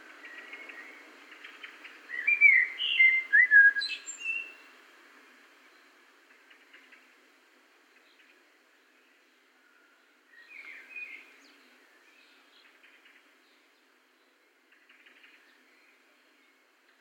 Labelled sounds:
Common Blackbird (Turdus merula)